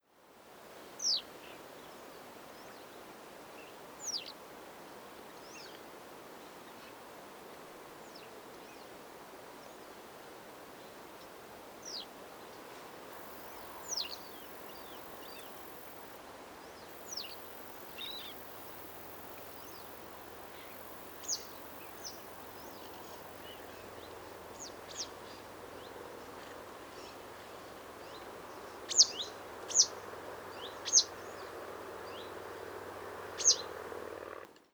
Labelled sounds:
Citrine Wagtail (Motacilla citreola)
- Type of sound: call, flight call
- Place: Aardlapalu, Kastre Rural Municipality, Tartu maakond, Estonia
- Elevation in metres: 30
- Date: 2022-08-08 06:30